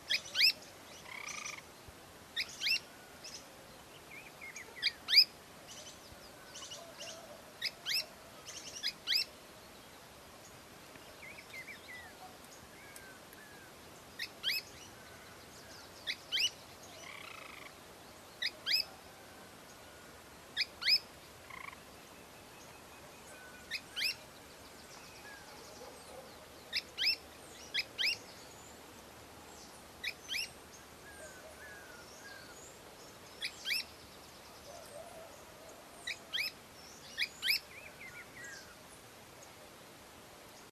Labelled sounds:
Azara's Spinetail (Synallaxis azarae)
- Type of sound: call